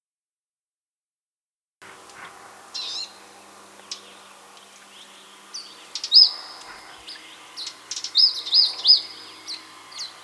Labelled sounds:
Palestine Sunbird (Cinnyris osea)